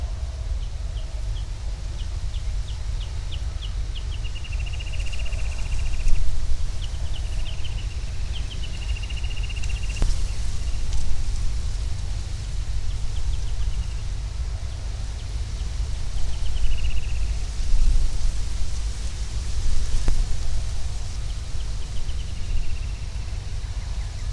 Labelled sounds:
Reed Parrotbill (Calamornis heudei)
- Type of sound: song
- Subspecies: polivanovi
- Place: Shanghai, Shanghai Shi, China
- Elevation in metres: 0
- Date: 2017-04-22 16:30
- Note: Different individual to that in XC379379